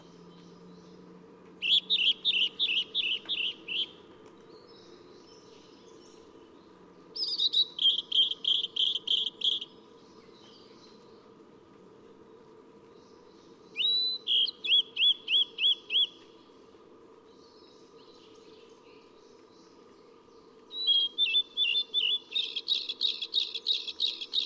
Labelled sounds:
Zappey's Flycatcher (Cyanoptila cumatilis)
- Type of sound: song
- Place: Xiaolongmen, Beijing, China
- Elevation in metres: 1070
- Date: 2010-06-12 06:00
- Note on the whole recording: Includes strophe illustrated in Figure 2d of Leader and Carey, Forktail 28 (2012): 121-128